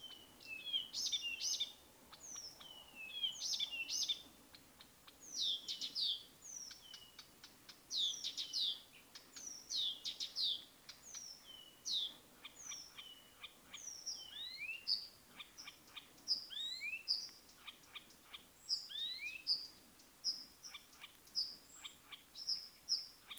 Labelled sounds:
Blyth's Reed Warbler (Acrocephalus dumetorum)
- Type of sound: song